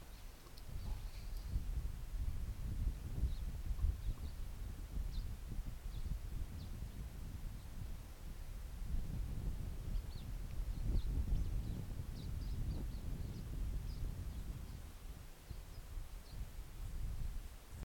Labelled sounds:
Sinai Rosefinch (Carpodacus synoicus)
- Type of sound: call
- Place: AlMu'tadil, AlUla, Al Madinah Province, Saudi Arabia
- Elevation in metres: 850
- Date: 2020-12-30 08:00
- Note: A flock of 8 were calling as they foraged in and beneath flowering shrubs along the base of a sandstone cliff in the canyon